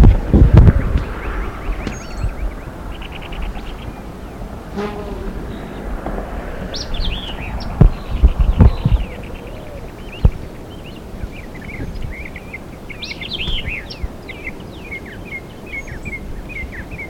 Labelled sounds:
White-eyed Vireo (Vireo griseus)
- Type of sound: song